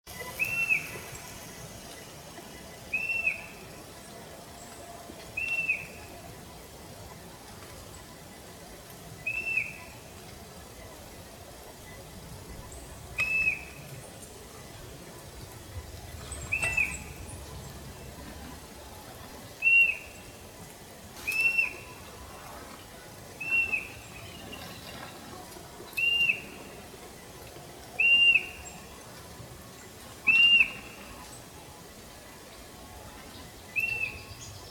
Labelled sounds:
Streak-throated Bush Tyrant (Myiotheretes striaticollis)
- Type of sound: song
- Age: adult
- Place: Chía, Cundinamarca, Colombia
- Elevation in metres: 2800
- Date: 2020-09-26 09:30